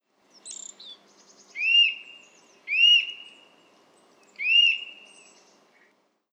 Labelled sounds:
Eurasian Nuthatch (Sitta europaea)
- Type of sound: call
- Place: Baggböle, Umeå, Västerbottens län, Sweden
- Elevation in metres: 10
- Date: 2022-01-19 08:00